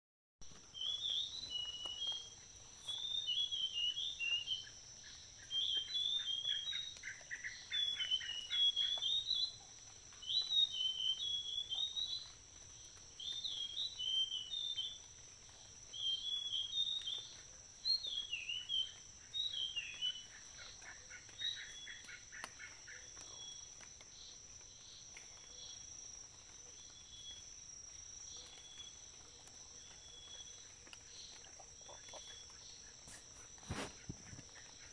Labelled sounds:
Forest Robin (Stiphrornis erythrothorax)
- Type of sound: song
- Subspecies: erythrothorax
- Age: adult
- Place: Kofoayealah, Careysburg, Montserrado, Liberia
- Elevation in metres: 30
- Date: 2022-05-01 08:00